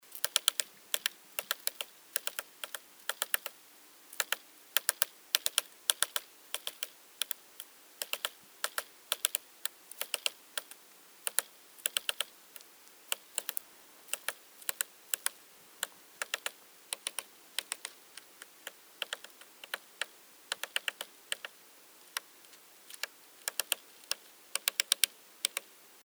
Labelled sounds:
Lesser Spotted Woodpecker (Dryobates minor)
- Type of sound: sound of picking
- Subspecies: minor
- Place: North of Białowieża, Poland
- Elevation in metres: 150
- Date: 2010-12-18 11:30
- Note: sound of picking while feeding - male -18stC